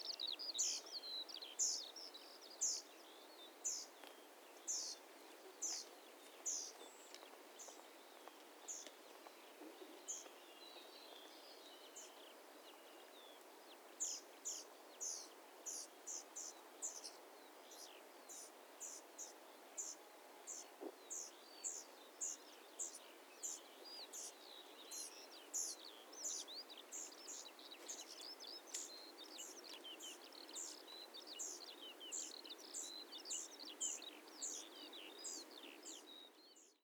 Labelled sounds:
Yellowhammer (Emberiza citrinella)
- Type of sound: call